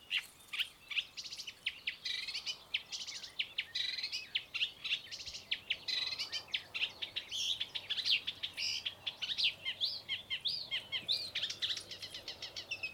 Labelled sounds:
Marsh Warbler (Acrocephalus palustris)
- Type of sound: song